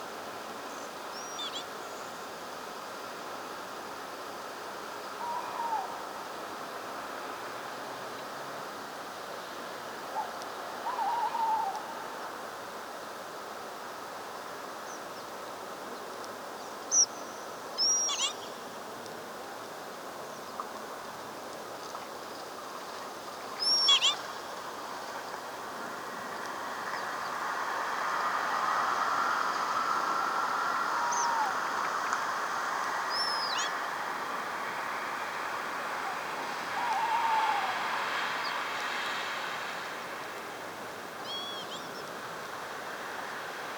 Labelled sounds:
Northern Lapwing (Vanellus vanellus)
- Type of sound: nocturnal flight call
- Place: Tarnos, Landes, Nouvelle-Aquitaine, France
- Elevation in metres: 40
- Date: 2022-09-02 06:30
- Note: filters used : amplify, high pass